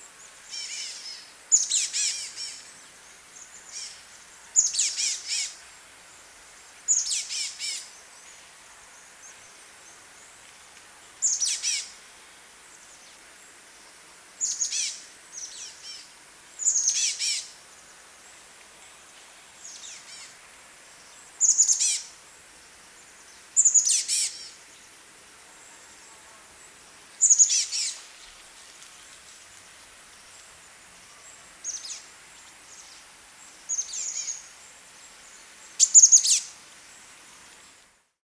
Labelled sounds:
Chestnut-backed Chickadee (Poecile rufescens)
- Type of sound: call